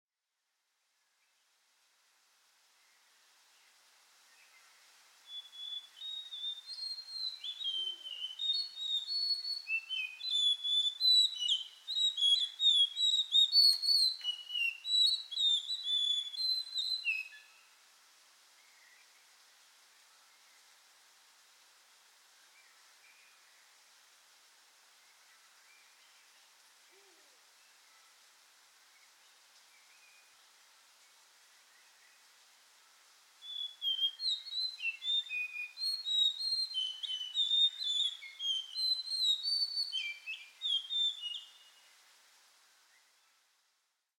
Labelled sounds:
Blue Whistling Thrush (Myophonus caeruleus)
- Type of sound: dawn song, song
- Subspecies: temminckii
- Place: Almaty, Karasay District, Almaty Province, Kazakhstan
- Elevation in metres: 1400
- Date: 2023-06-12 04:30